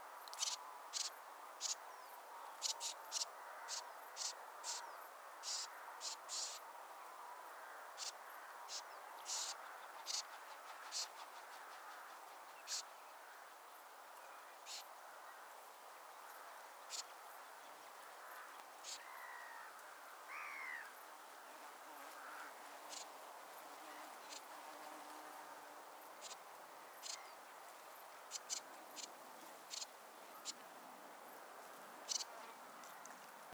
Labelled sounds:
Sedge Warbler (Acrocephalus schoenobaenus)